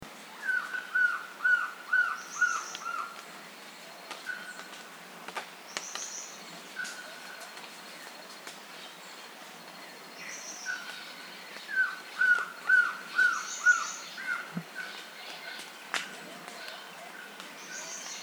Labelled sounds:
Black-throated Trogon (Trogon rufus)
- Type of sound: song
- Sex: male
- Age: adult
- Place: Reserva Biológica do Tinguá, Nova Iguaçu, RJ, Brazil
- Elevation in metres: 750
- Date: 2021-07-28 11:00